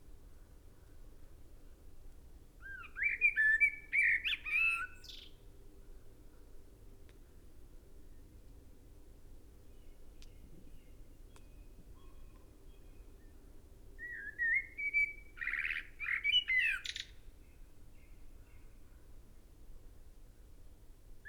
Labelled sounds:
Common Blackbird (Turdus merula)
- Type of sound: song
- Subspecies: merula
- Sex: male
- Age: adult
- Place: Ryedale District (near Helperthorpe), North Yorkshire, England, United Kingdom
- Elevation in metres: 80
- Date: 2020-04-09 06:06
- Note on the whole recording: Blackbird song ... dpa 4060s in parabolic to MixPre3 ... not filtered ... background noise ... central heating